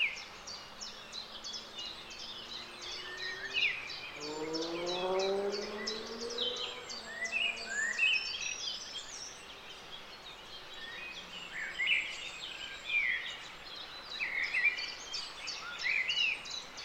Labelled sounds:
Common Blackbird (Turdus merula)
- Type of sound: song